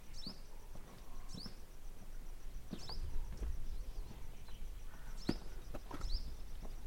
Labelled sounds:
Purple Sunbird (Cinnyris asiaticus)
- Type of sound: call
- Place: Iskhandi, Dang, Gujarat, India
- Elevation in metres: 260
- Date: 2015-12-23 06:00
- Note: is it call of greenish warbler. call cut and enhanced using raven pro and audacity